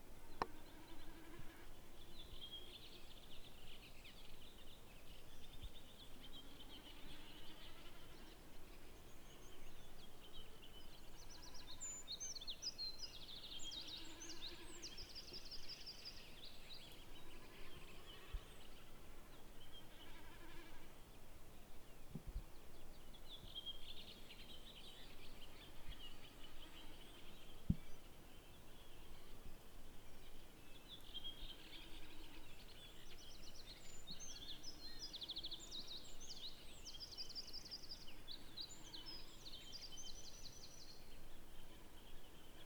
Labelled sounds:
Eurasian Wren (Troglodytes troglodytes)
- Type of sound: song